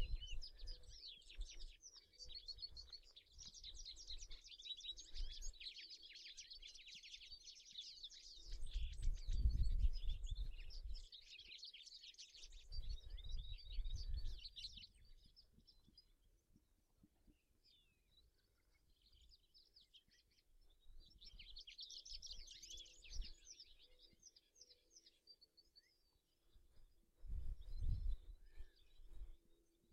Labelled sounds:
Lawrence's Goldfinch (Spinus lawrencei)
- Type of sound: song